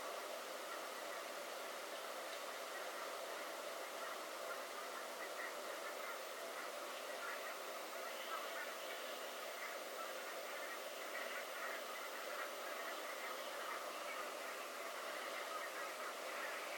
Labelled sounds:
Barnacle Goose (Branta leucopsis)
- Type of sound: flight call, nocturnal flight call
- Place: Groningen, Groningen, Groningen, Netherlands
- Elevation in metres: 0
- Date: 2019-11-15 03:00